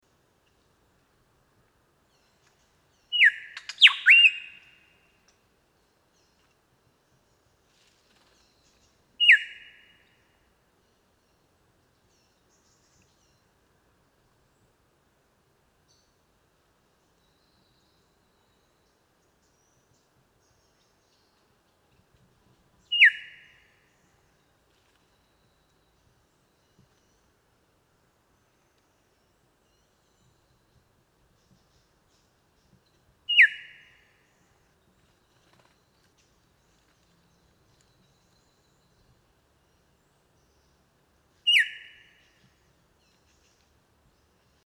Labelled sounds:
Grey Shrikethrush (Colluricincla harmonica)
- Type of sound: call
- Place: Caveside, Meander Valley Council, Tasmania, Australia
- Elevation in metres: 420
- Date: 2020-06-28 11:30